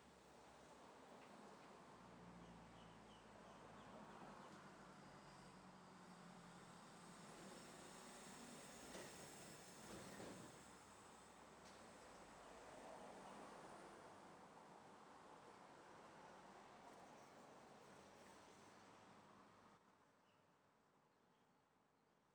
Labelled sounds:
Common Myna (Acridotheres tristis)
- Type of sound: song